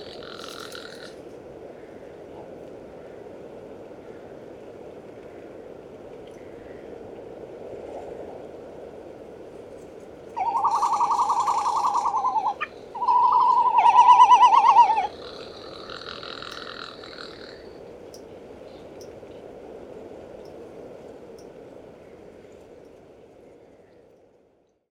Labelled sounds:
Great Frigatebird (Fregata minor)
- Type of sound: song